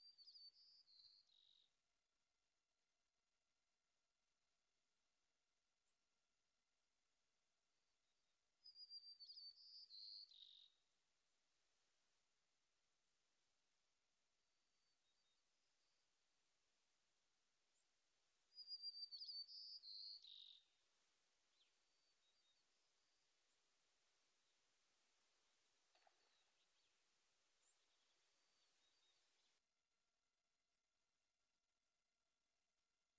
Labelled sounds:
White-crowned Sparrow (Zonotrichia leucophrys)
- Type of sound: song